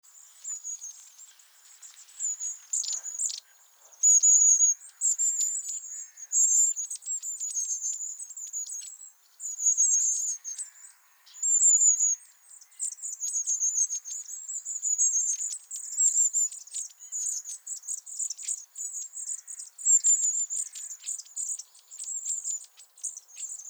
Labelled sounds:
Long-tailed Tit (Aegithalos caudatus)
- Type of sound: call
- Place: Kiesgrube Memming/Egelsee, Hofstetten near Landsberg/Lech, Oberbayern, Bayern, Germany
- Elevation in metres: 700
- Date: 2018-09-25 08:58
- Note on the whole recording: a group of ten Tits, very near in little trees. Same scene as in XC436004